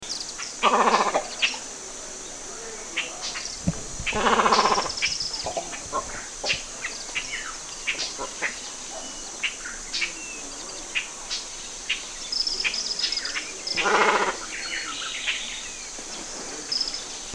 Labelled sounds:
White-breasted Cormorant (Phalacrocorax lucidus)
- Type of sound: call
- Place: Mvuu, Liwonde, Malawi
- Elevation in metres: 480
- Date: 2015-12-07 09:02